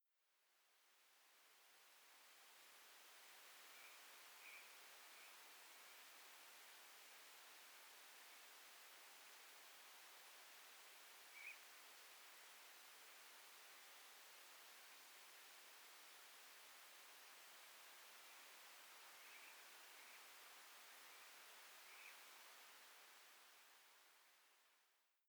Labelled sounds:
Common Ringed Plover (Charadrius hiaticula)
- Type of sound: flight call
- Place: Arnhem, Arnhem, Gelderland, Netherlands
- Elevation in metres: 10
- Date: 2017-05-08 03:31